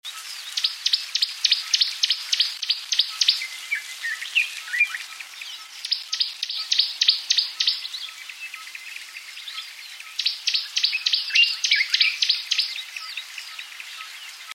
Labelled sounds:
Green-backed Camaroptera (Camaroptera brachyura)
- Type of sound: call
- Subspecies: constans
- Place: Mkuze Game Reserve, South Africa
- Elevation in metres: 200
- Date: 2010-01-04 8:16